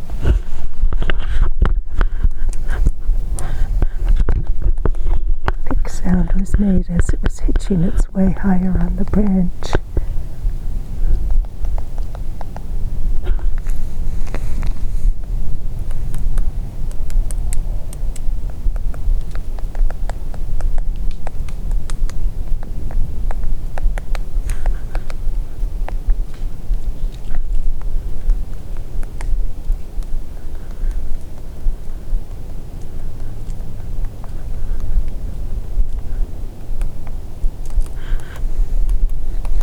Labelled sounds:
Hairy Woodpecker (Leuconotopicus villosus)
- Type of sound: call